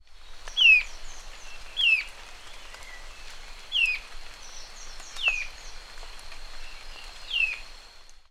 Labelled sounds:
Parker's Antbird (Cercomacroides parkeri)
- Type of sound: call
- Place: Montezuma Peak Road, Pueblo Rico, Risaralda, W Andes - Tatama National Park, Colombia
- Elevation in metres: 1300